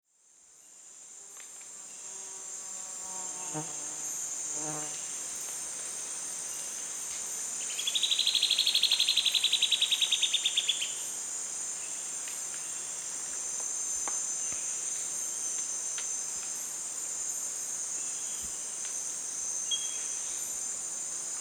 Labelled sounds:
Guianan Woodcreeper (Lepidocolaptes albolineatus)
- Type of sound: song
- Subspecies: albolineatus
- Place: Régina, Montagne tortue, French Guiana
- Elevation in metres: 60
- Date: 2010-09-13